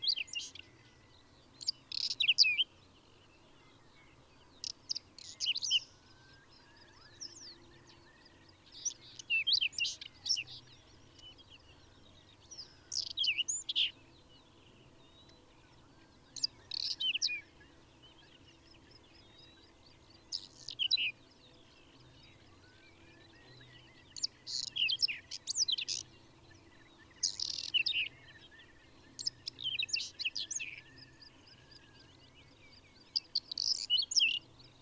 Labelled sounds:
Whinchat (Saxicola rubetra)
- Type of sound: song
- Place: Carentan les Marais, Manche, Normandie, France
- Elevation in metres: 0
- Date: 2019-05-05 07:30